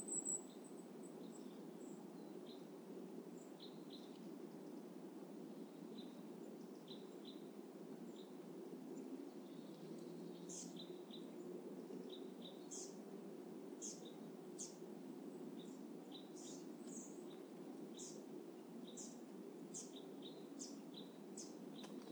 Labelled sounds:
Marsh Tit (Poecile palustris)
- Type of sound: call